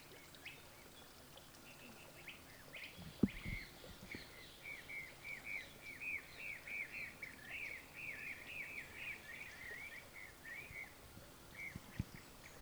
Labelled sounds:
Brown-crested Flycatcher (Myiarchus tyrannulus)
- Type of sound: duet, song
- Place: Paton Center for Hummingbirds, Santa Cruz County, Arizona, United States
- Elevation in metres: 1200
- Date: 2021-08-05